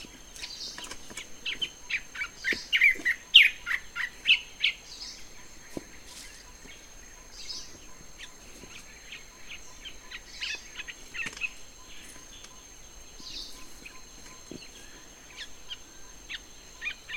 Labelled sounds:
Yellow-whiskered Greenbul (Eurillas latirostris)
- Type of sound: song
- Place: Bufumbira (near Kanaba), Wilaya ya Kisoro, Mkoa wa Magharibi, Uganda
- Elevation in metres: 2300
- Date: 2005-11-21 14:30
- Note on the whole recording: No modification. Echuya Forest Reserve area, but no exact coordinates